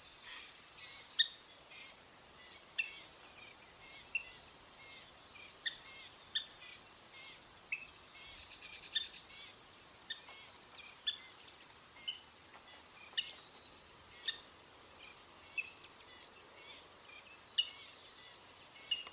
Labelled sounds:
Water Rail (Rallus aquaticus)
- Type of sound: alarm call